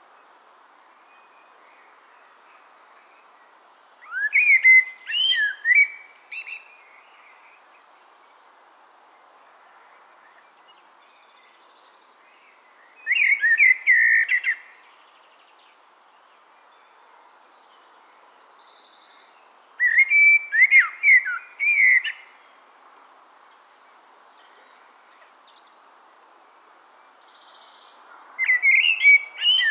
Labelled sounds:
Common Blackbird (Turdus merula)
- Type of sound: song